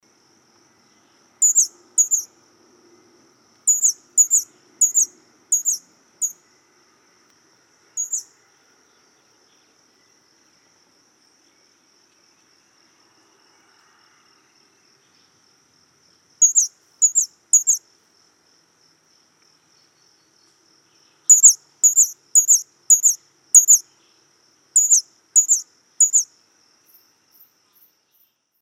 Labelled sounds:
White-chinned Sapphire (Chlorestes cyanus)
- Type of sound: song
- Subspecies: griseiventris
- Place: Caraguatatuba, SP. Rio Mococa, Brazil
- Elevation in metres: 10
- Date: 2001-10-24 11:51
- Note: Secondary coastal forest on white sand